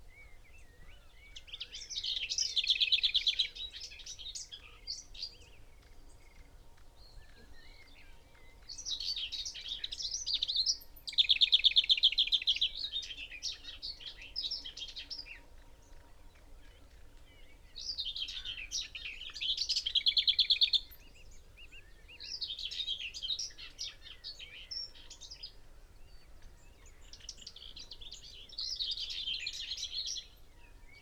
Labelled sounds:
Lesser Whitethroat (Curruca curruca)
- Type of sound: song